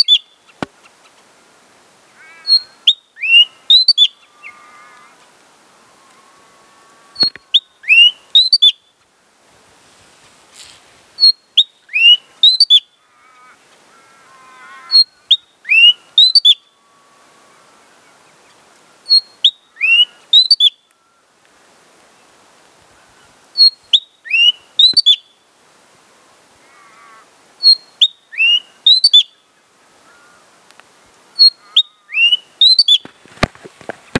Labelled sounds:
Western Bristlebird (Dasyornis longirostris)
- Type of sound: song